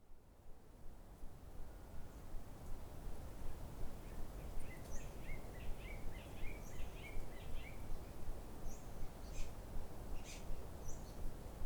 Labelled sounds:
Chatham Snipe (Coenocorypha pusilla)
- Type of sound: call, drumming, song
- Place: Rangatira South East Island, Chatham Islands, New Zealand
- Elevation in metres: 30
- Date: 2020-02-16 02:30
- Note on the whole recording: Among Maori legends are tales of the Hakawai (South Island) and Hokioi (North Island), huge monster birds of ill omen that descended to earth at night. The Hakawai was still being heard on islands off Stewart Island until the early 1960's & Brian Bell, on a visit to Big South Cape Island, heard it & realised it was the display flight of the now extinct South Island Snipe, later confirmed by Colin Miskelly when he played recordings of displaying Chatham Island Snipe to old muttonbirders familiar with the Hakawai The two part display of the surviving New Zealand snipes, including the Chatham Island Snipe, is now known as the Hakawai - one bird calls excitedly from the ground while another, presumably, dives through the air above the canopy. As far as I know nobody has ever seen it. This sequence of birds displaying was captured on a passive recorder left running over night, first aerial display at 1:44